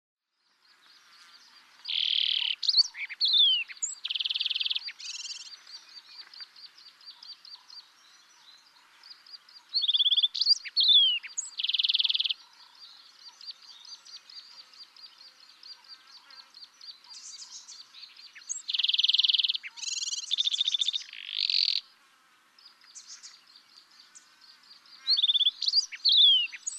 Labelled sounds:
Streaky-headed Seedeater (Crithagra gularis)
- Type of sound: song
- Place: Paarl Mountain area, Paarl, Western Cape, South Africa
- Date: 2017-09-17 08:30